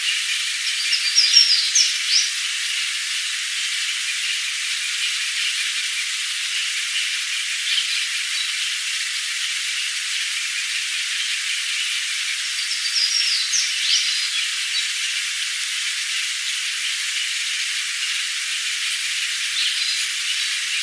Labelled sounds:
Slate-throated Whitestart (Myioborus miniatus)
- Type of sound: song
- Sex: male
- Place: Arroyo Hondo, Km 260 on Carretera 16 west of Yécora, Sonora, Mexico
- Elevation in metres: 1700
- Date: 2015-08-15 09:00